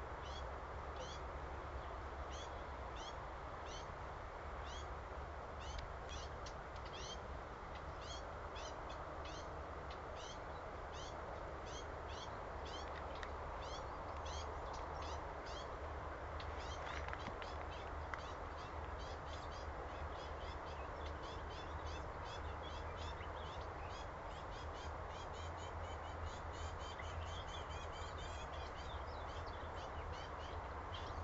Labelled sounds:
Lesser Whitethroat (Curruca curruca)